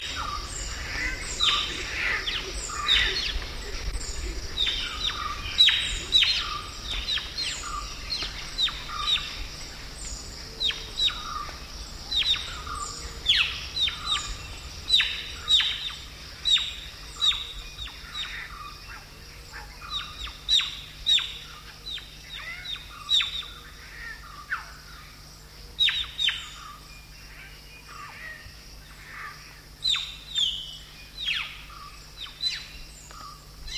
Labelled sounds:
Sri Lanka Hill Myna (Gracula ptilogenys)
- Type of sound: call
- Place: Sinharaja, Sri Lanka
- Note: Previously published on AVoCet as AV5170. Certainty: 100%. ID determined by: not specifically indicated; recordist normally sees birds recorded and indicates if any question. GPS: Estimate from Google Earth. Recorded May 2-5, 1997